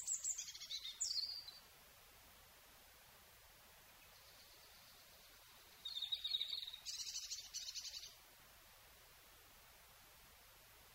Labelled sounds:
European Robin (Erithacus rubecula)
- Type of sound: song